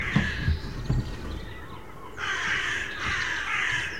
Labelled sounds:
Hooded Crow (Corvus cornix)
- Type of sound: call
- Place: Straumsbukta SNI, Norway
- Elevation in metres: 25
- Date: 2012-02-21 09:00